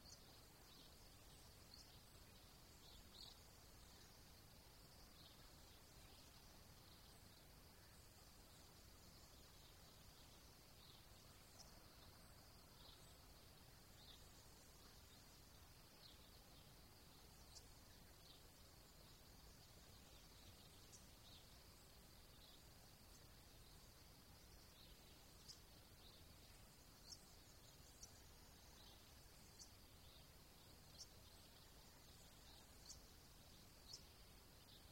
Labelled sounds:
Bran-colored Flycatcher (Myiophobus fasciatus)
- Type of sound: dawn song
- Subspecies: crypterythrus
- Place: Mindo, Pichincha, Ecuador
- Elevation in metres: 1200
- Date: 2012-04-06